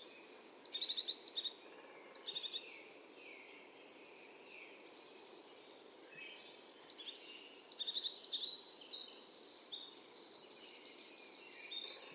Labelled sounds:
European Crested Tit (Lophophanes cristatus)